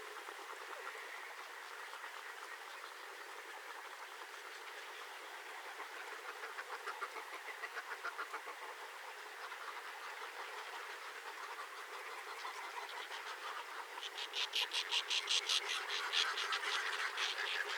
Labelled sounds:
Antarctic Petrel (Thalassoica antarctica)